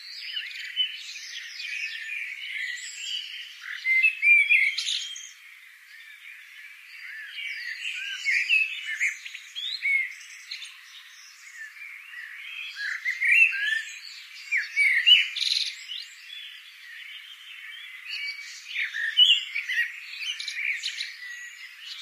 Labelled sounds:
Common Blackbird (Turdus merula)
- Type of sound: song